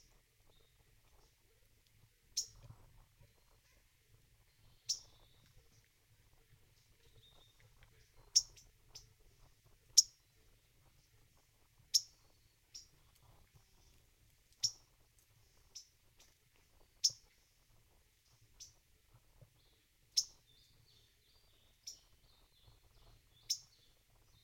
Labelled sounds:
Rose-bellied Bunting (Passerina rositae)
- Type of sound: call